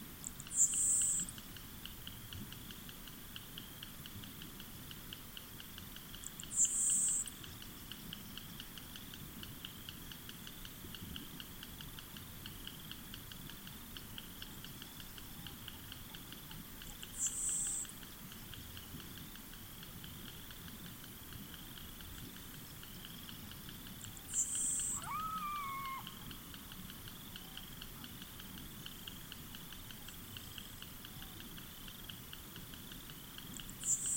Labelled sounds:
Yellow Rail (Coturnicops noveboracensis)
- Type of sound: clicking